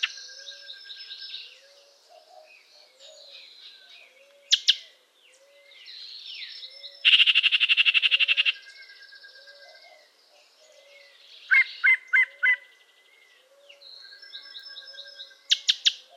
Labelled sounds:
Yellow-breasted Chat (Icteria virens)
- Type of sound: song